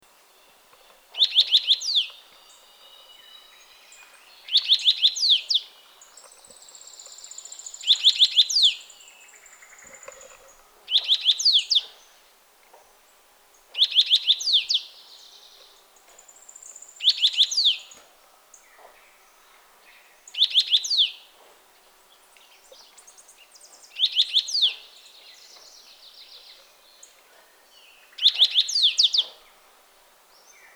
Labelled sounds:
Yellow-eyed Junco (Junco phaeonotus)
- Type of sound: song
- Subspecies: phaeonotus
- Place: Reserva de la Chara Pinta (Tufted Jay Preserve), Sinaloa, Mexico
- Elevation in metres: 2200
- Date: 2015-04-15 08:17